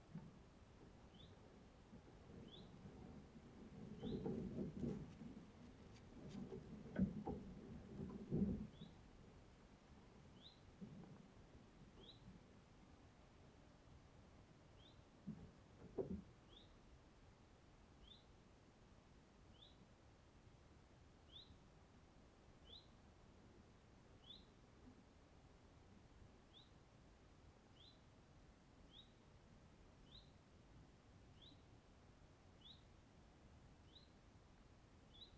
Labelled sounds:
Common Chiffchaff (Phylloscopus collybita)